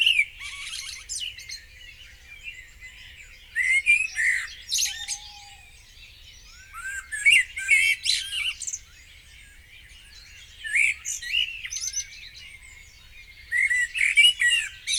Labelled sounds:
Common Blackbird (Turdus merula)
- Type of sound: song